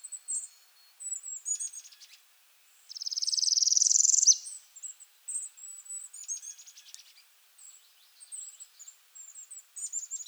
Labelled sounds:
Northern Parula (Setophaga americana)
- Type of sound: song